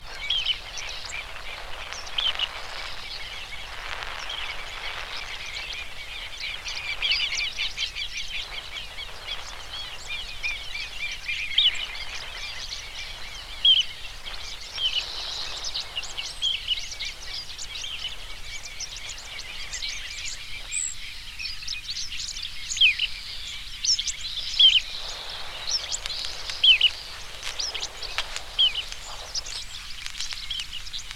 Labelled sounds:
Rufous-chested Plover (Charadrius modestus)
- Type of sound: flight call
- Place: Mostardas area, Rio Grande do Sul, Brazil
- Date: 2005-08-03 08:30
- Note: ID certainty 100%. (Archiv. tape 379 side B track 28 seq. A)